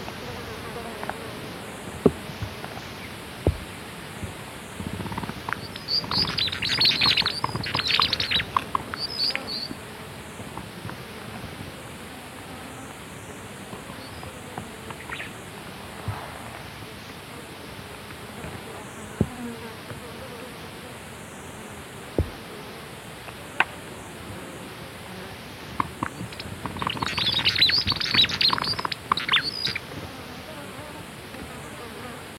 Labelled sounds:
White-winged Black Tyrant (Knipolegus aterrimus)
- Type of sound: males in display